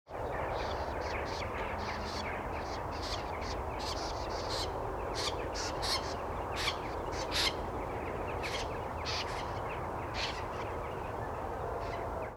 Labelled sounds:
Common Snipe (Gallinago gallinago)
- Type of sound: flight call
- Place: Artnalivery, Louth, County Louth, Ireland
- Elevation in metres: 30
- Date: 2022-01-31 06:30